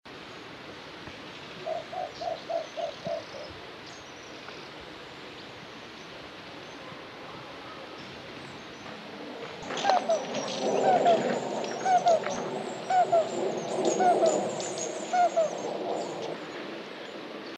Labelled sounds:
White-throated Tapaculo (Scelorchilus albicollis)
- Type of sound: song, subsong
- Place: Parque Nacional La Campana, sector Cajón Grande, Olmué, Quillota, Valparaíso., Chile
- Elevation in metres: 420
- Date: 2022-07-11 10:14